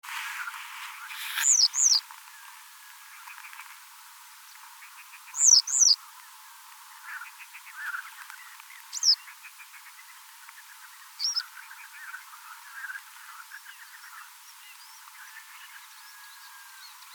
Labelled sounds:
Western Yellow Wagtail (Motacilla flava)
- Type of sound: song
- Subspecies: feldegg
- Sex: male
- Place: Kazaly District, Kyzylorda Province, Kazakhstan
- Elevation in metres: 90
- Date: 2014-05-16 06:30